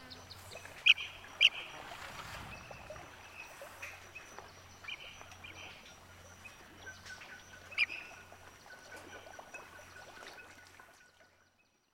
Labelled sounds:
Rosy Bee-eater (Merops malimbicus)
- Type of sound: flight call
- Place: Matek Mavie, Estuaire, Gabon
- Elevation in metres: 10
- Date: 2019-09-01 13:00